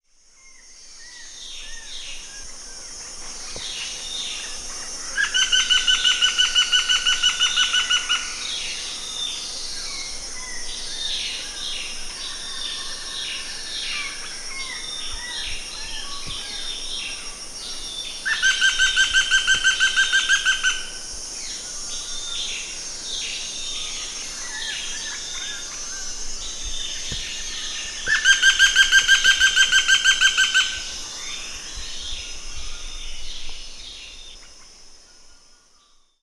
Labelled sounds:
Olive-backed Woodpecker (Gecinulus rafflesii)
- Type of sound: song
- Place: Danum Valley, Sabah, Borneo, Malaysia
- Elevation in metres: 300